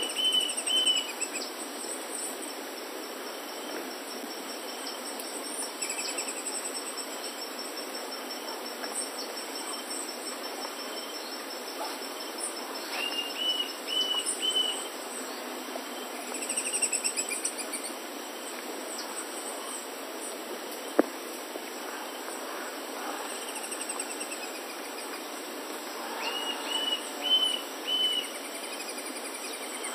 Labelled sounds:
Rufous-tailed Jacamar (Galbula ruficauda)
- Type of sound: song